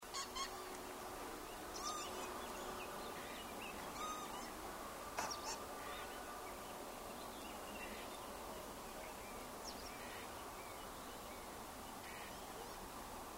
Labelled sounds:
Northern Lapwing (Vanellus vanellus)
- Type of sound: call
- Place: Saint-Cyr, Vienne, Poitou-Charentes, France
- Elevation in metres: 60
- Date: 2015-07-06 19:30
- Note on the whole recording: Edge of a lake